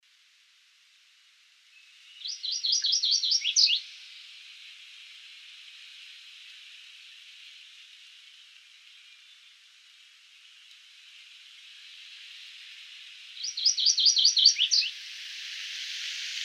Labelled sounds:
Mourning Warbler (Geothlypis philadelphia)
- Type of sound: song
- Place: Moberly Lake Provincial Park, near Chetwynd, British Columbia, Canada
- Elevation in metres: 700
- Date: 2014-06-20 08:18
- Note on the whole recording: 2nd recording of this individual; again looked mostly pure, with no eye arcs and the shape of a Mourning (long tail/short undertail), just more black on throat than expected; in hybrid zone (see Irwin et al, J Avian Bio 2009, and Kenyon on hybrid song in Condor 2011)